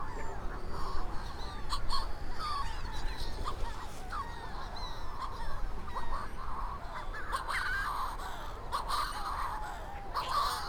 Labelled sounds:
Manx Shearwater (Puffinus puffinus)
- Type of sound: call, flight call
- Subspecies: puffinus
- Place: Marloes and St. Brides, Pembrokeshire, Wales, United Kingdom
- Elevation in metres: 20
- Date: 2016-05-17 23:52
- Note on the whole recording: Storm petrel calls ... not filtered ... parabolic ... wind and rain